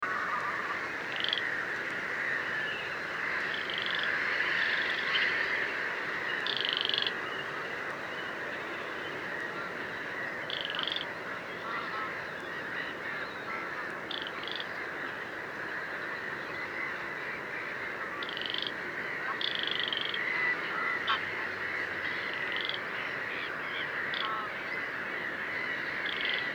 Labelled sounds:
Baillon's Crake (Zapornia pusilla)
- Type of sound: Song
- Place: Oset, Örebro, Sweden
- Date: 2011-06-23 00:27